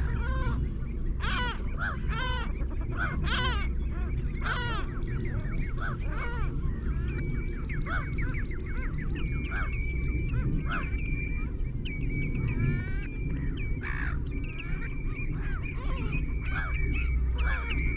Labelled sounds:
Black-headed Gull (Chroicocephalus ridibundus)
- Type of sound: call